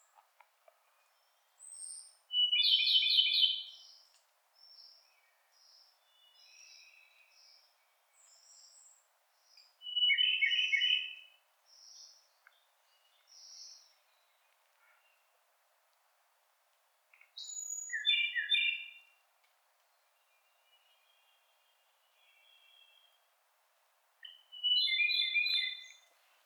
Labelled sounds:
Ryukyu Robin (Larvivora komadori)
- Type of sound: song